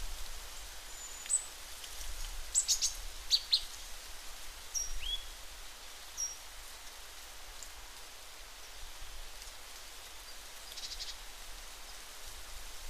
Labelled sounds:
Great Tit (Parus major)
- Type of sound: call